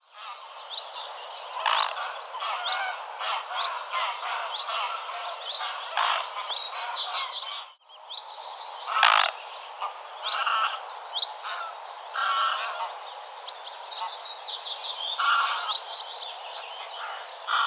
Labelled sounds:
Mute Swan (Cygnus olor)
- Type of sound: call
- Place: Angelteich Ruesdorfer Moor, Heide, Schleswig-Holstein, Germany
- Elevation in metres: 0
- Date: 2012-04-15
- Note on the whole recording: at a pond between Anser anser. Seen while calling (the very deep calls in the foreground)